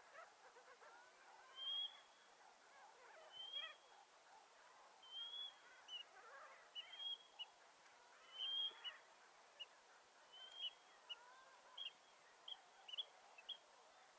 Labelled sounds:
Black-bellied Storm Petrel (Fregetta tropica)
- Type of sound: song